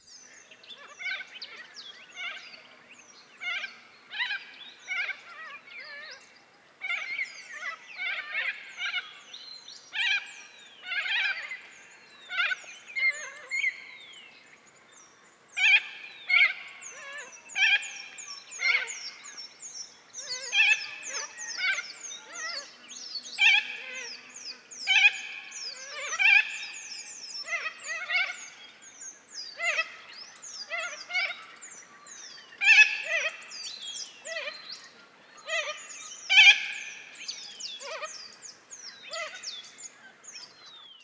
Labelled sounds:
Long-billed Corella (Cacatua tenuirostris)
- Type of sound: flight call
- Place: Wyperfeld National Park (near Yaapeet), Victoria, Australia
- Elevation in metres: 80
- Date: 2014-10-11 07:00